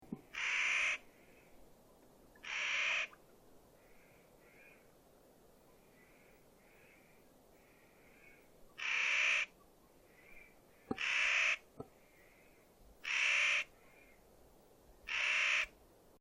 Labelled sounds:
Clark's Nutcracker (Nucifraga columbiana)
- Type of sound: call
- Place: Cebolla Mesa campground, Taos county, NM, United States
- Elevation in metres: 2200
- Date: 2016-10-08 08:23
- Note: Calls made while perched in snag about 20 ft above ground